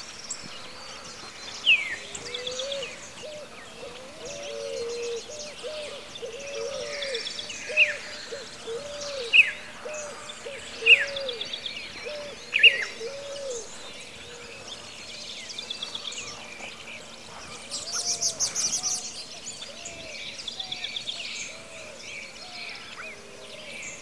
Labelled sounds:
Red-crested Cardinal (Paroaria coronata)
- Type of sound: song